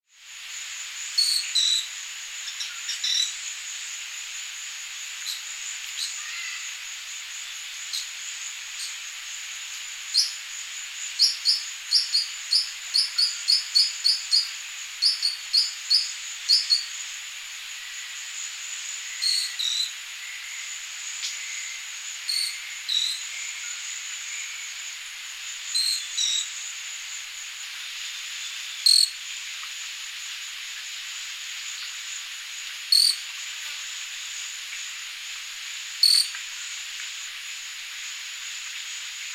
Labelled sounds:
Short-tailed Pygmy Tyrant (Myiornis ecaudatus)
- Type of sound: call, song
- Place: Villa Tunari, Cochabamba, Bolivia
- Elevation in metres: 300
- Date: 1994-12-28
- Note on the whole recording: ID certainty 100%. (Archiv. tape 25 side A track 16 seq. D)